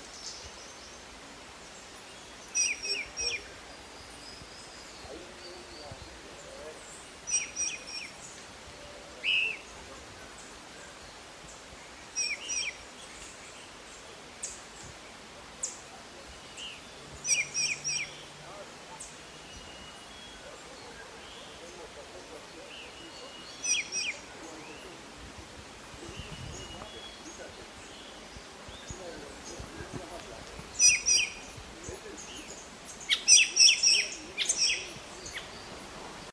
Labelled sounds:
Great Thrush (Turdus fuscater)
- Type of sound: call